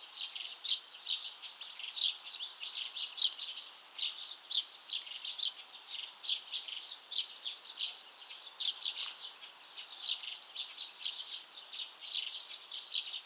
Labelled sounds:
Eurasian Tree Sparrow (Passer montanus)